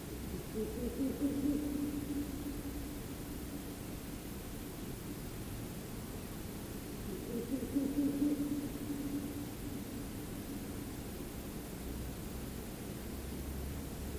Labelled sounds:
Ural Owl (Strix uralensis)
- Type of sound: song